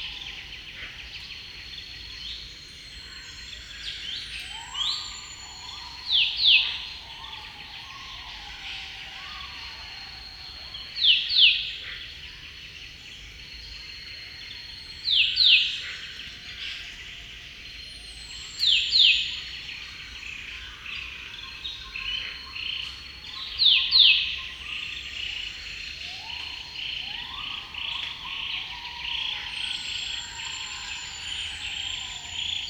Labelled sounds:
Buff-breasted Babbler (Pellorneum tickelli)
- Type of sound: call